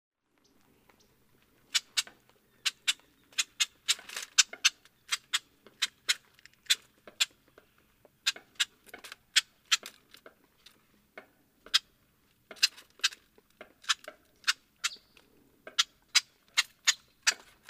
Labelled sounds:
Marsh Wren (Cistothorus palustris)
- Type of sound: call
- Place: Peña Blanca Lake, Arizona, United States
- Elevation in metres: 1200
- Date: 2017-12-27 09:30